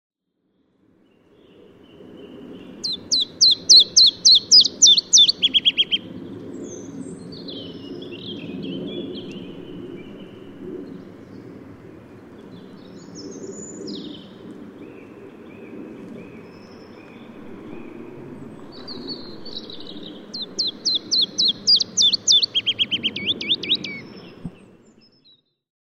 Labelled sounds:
Willow Warbler (Phylloscopus trochilus)
- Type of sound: song
- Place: Beim Nagel, Ammergauer Alpen, Garmisch-Partenkirchen, Upper Bavaria, Bavaria, Germany
- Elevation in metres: 1100
- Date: 2013-05-03 07:51
- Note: Mixed singer. Same bird as XC133049. This bird looked absolutely like a normal Willow Warbler, showing no aberrant features. Bird was singing in the tops of small trees and scrub around a clearing in montane forest. Mild, overcast weather, low winds. Recording equipment: Telinga Pro 7 Stereo Dat Mic, Sounddevices 702